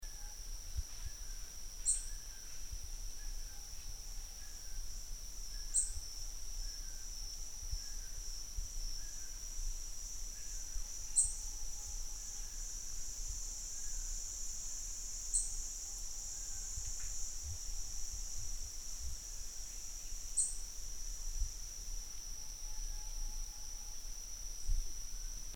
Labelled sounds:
Fiery-throated Fruiteater (Pipreola chlorolepidota)
- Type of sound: call
- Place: Reserva Nantar, Macas, Morona-Santiago, Ecuador
- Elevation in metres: 1160
- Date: 2012-07-05 16:30
- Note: After playback, but the bird does not seem to have responded. It is making the same call as before. A pair was present